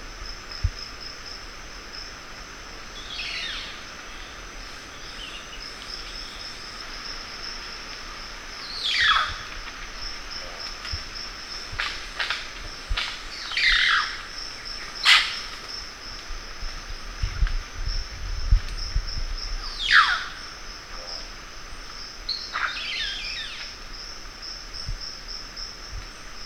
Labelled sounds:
Casqued Oropendola (Cacicus oseryi)
- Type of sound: call, song
- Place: Manu Wildlife Center, Manú Province, Madre de Dios, Peru
- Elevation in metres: 300
- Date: 2014-11-21 09:30
- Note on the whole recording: Group of at least five individuals in Canopy of Terra Firme forest